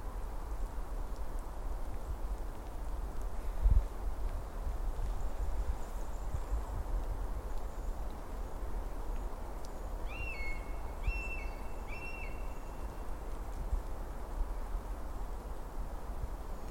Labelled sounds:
Common Buzzard (Buteo buteo)
- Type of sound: flight call